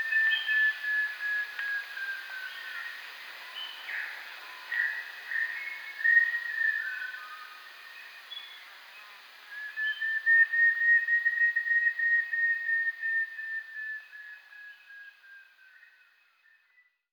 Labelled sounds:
Chocolate-backed Kingfisher (Halcyon badia)
- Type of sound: song